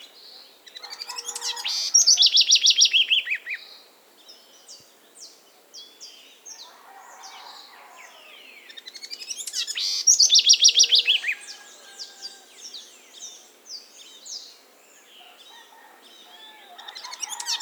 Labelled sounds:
House Wren (Troglodytes aedon)
- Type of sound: song
- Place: Mana Dulce, Cundinamarca, Colombia
- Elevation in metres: 380
- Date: 2020-04-02 09:00